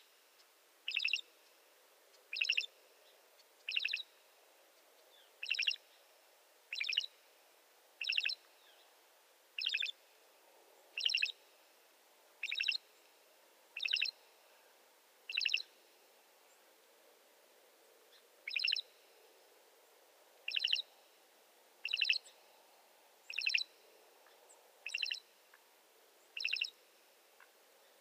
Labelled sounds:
Loggerhead Shrike (Lanius ludovicianus)
- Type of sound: song